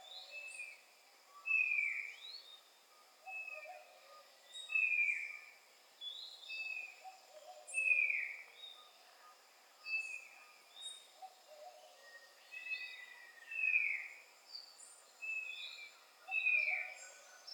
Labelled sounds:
Slaty-capped Shrike-Vireo (Vireolanius leucotis)
- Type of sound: song